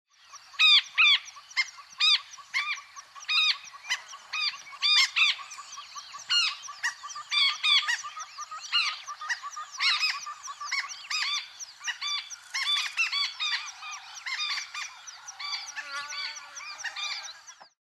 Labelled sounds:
Southern White-crowned Shrike (Eurocephalus anguitimens)
- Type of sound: song
- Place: Zaagkuildrift road to Kgomo-Kgomo, Gauteng, South Africa
- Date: 2013-02-02 09:00